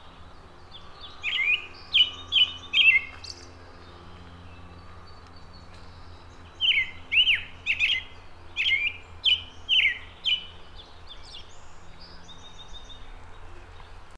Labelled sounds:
American Robin (Turdus migratorius)
- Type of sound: song